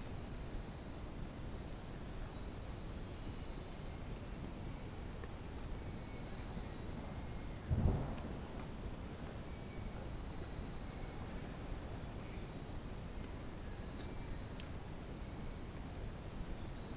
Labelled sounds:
Western Parotia (Parotia sefilata)
- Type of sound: call